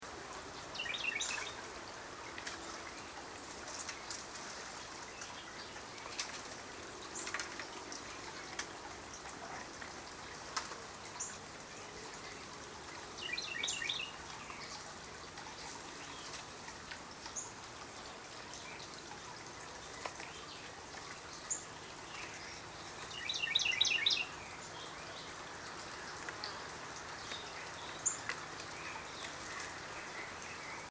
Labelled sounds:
Carolina Wren (Thryothorus ludovicianus)
- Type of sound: song
- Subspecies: lomitensis
- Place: Sabal Palm Sanctuary, Cameron County, Texas, United States
- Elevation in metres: 10
- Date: 2014-11-26 10:11
- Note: Unseen bird in bush at feeding station. Wingbeats of several Green Jays on the feeders in the background. Recorded with internal microphone of Edirol R09-HR